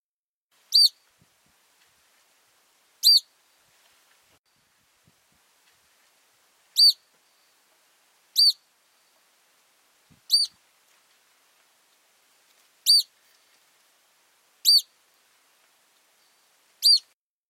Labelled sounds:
Drakensberg Rockjumper (Chaetops aurantius)
- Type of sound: alarm call
- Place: Barkly East, Drakensberg District, Eastern Cape, South Africa
- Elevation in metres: 2500
- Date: 2016-10-24 12:00
- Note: Bird heard calling from a rocky outcrop on a very mountainous hillside